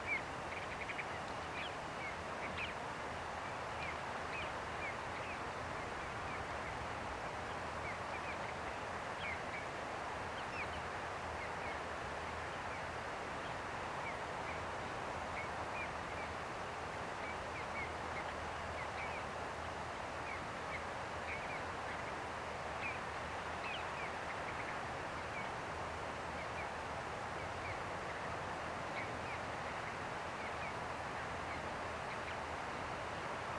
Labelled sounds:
Ruddy Turnstone (Arenaria interpres)
- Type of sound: flight call, nocturnal flight call
- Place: Ouessant, Finistère, Bretagne, France
- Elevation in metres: 30
- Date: 2020-08-16 01:00